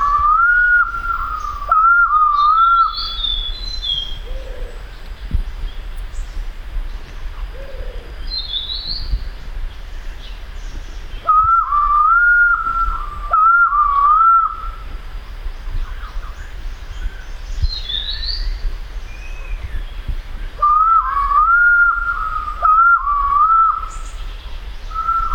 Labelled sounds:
Sumatran Ground Cuckoo (Carpococcyx viridis)
- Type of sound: call